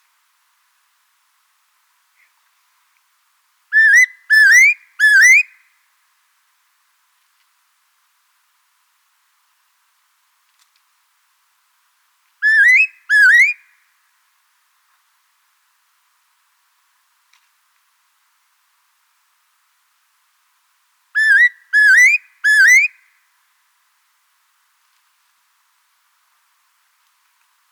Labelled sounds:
Spotted Laughingthrush (Ianthocincla ocellata)
- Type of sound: song
- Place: Dirang, India
- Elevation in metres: 2900
- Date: 2024-02-17 09:00